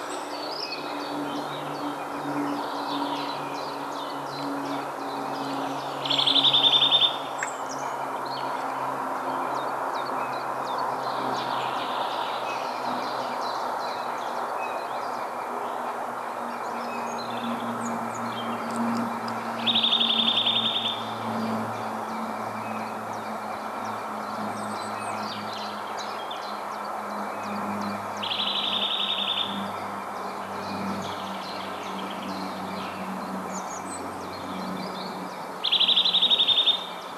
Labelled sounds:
Eurasian Nuthatch (Sitta europaea)